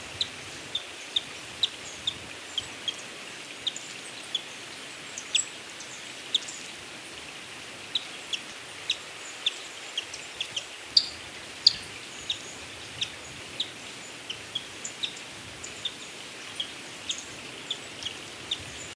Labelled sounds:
White-throated Treerunner (Pygarrhichas albogularis)
- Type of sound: call